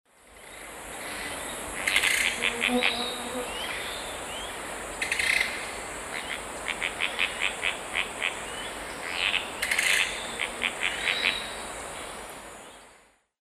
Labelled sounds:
Masked Tityra (Tityra semifasciata)
- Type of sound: calls
- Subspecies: fortis
- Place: Loreto: between Iquitos and mouth of Río Napo, Peru
- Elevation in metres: 100